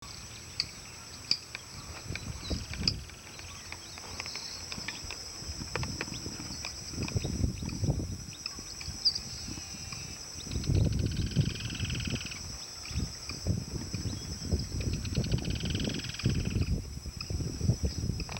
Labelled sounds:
Curve-billed Reedhaunter (Limnornis curvirostris)
- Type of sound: call, song
- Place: RPPN Pontal da Barra - Pelotas, Rio Grande do Sul, Brazil
- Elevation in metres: 0
- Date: 2007-11-25 10:21